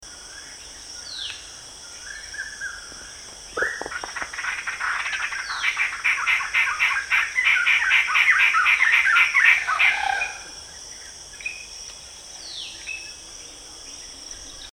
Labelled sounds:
Cabanis's Greenbul (Phyllastrephus cabanisi)
- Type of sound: duet, song
- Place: Kasanka National Park, Zambia
- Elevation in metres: 1200
- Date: 2023-12-04